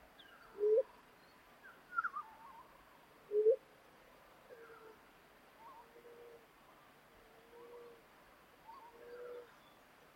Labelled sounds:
Wetar Ground Dove (Pampusana hoedtii)
- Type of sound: song